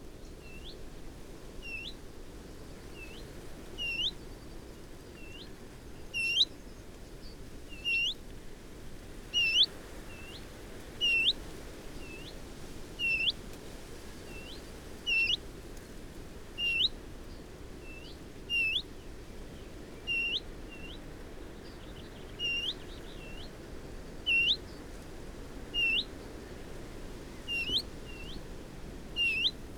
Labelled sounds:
Willow Warbler (Phylloscopus trochilus)
- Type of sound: call